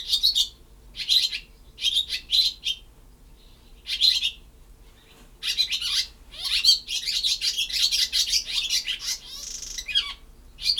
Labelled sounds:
Barn Swallow (Hirundo rustica)
- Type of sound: call